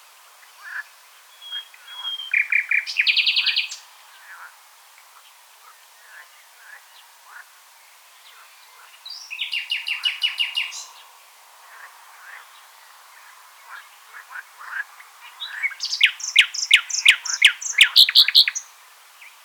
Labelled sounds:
Common Nightingale (Luscinia megarhynchos)
- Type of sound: song
- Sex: male
- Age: adult
- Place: Germersheim (near Lingenfeld), Karlsruhe, Rheinland-Pfalz, Germany
- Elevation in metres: 100
- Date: 1995-05-28 21:17
- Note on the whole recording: Sony TCD-D7 + ST-3050 + 57cm-parabola; bird was sitting in a willow tree; wav: 48kHz, 16bit; mp3: 320kBps; Filter: HP 500Hz 24dB